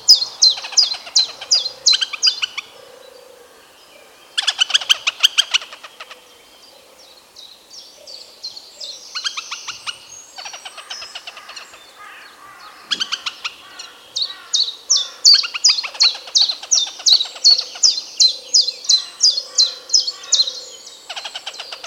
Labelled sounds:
Hen Harrier (Circus cyaneus)
- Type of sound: alarm call